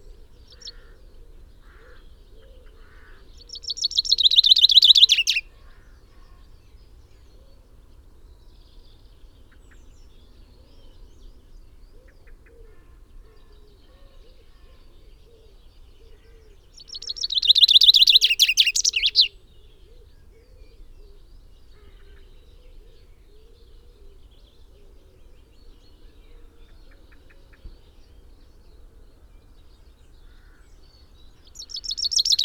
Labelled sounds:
Common Chaffinch (Fringilla coelebs)